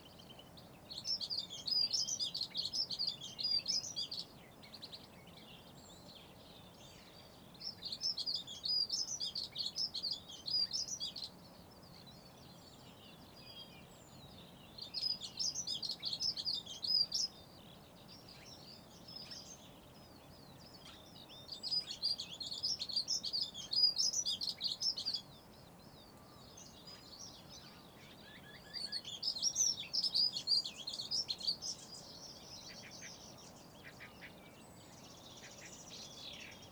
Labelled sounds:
Dunnock (Prunella modularis)
- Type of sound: song